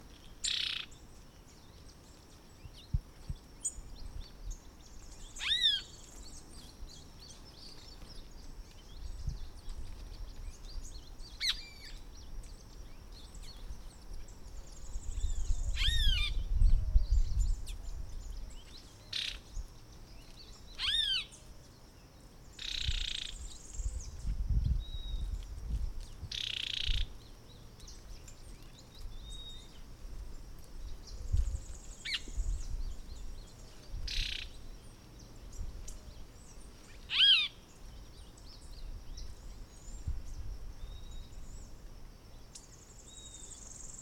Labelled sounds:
Variable Oriole (Icterus pyrrhopterus)
- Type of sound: call, imitation, song, subsong
- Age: adult
- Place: Ubajay, Colón Department, Entre Ríos Province, Argentina
- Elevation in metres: 30
- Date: 2024-04-23 10:00